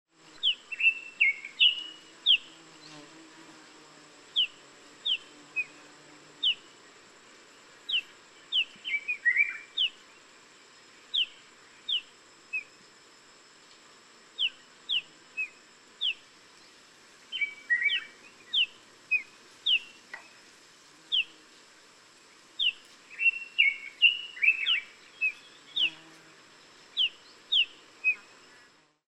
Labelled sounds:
Scarlet-chested Sunbird (Chalcomitra senegalensis)
- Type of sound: song
- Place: Kasanka National Park, Northern Province, Zambia
- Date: 2016-09-21 16:30